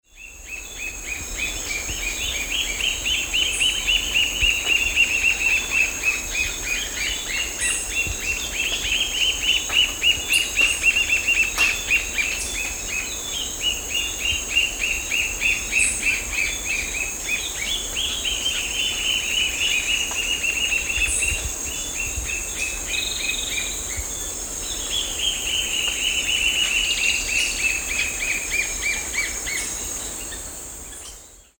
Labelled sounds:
White-flanked Antwren (Myrmotherula axillaris)
- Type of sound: song
- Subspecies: albigula
- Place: Esmeraldas: Playa de Oro, village and vicinity, Río Santiago, Ecuador
- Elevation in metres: 330
- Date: 1996-11-24